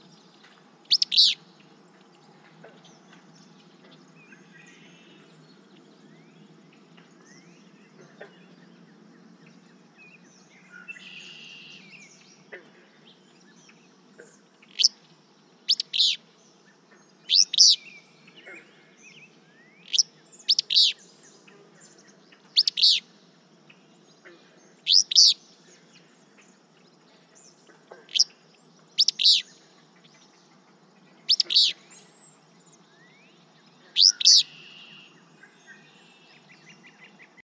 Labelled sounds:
Willow Flycatcher (Empidonax traillii)
- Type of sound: song